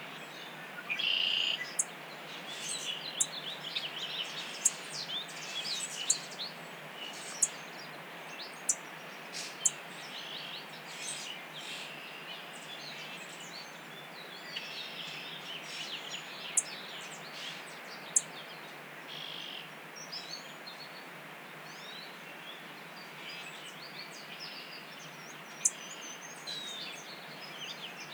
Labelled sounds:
Orange-crowned Warbler (Leiothlypis celata)